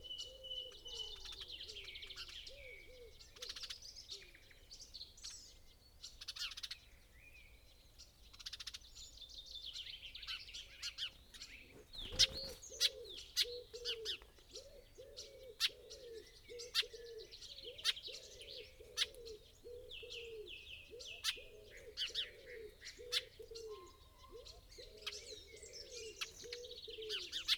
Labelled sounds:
House Sparrow (Passer domesticus)
- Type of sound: call
- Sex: female, male
- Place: Ryedale District (near Helperthorpe), North Yorkshire, England, United Kingdom
- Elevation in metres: 80
- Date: 2013-06-06 05:10
- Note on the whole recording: House sparrow soundscape ... not filtered ... open lavalier mics on clothes pegs attached to bush